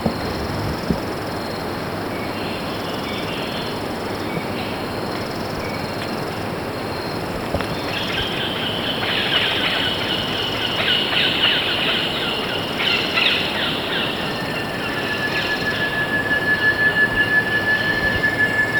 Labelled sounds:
Shining Flycatcher (Myiagra alecto)
- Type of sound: song
- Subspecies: alecto
- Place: Kali Batu Putih, Halmahera, Indonesia
- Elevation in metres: 90
- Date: 1997-08-03